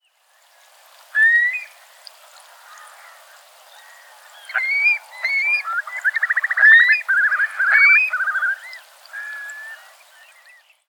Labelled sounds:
Eurasian Curlew (Numenius arquata)
- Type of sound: call
- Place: Helmsand, Elpersbuettel, Dithmarschen, Germany
- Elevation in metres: 0
- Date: 2011-09-11